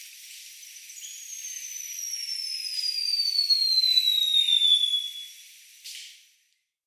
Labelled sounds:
Sharpbill (Oxyruncus cristatus)
- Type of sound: song
- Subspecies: cristatus
- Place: Reserva Ecológica de Guapi Açu (REGUA), RJ, Brazil
- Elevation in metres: 600
- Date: 2015-10-13 11:00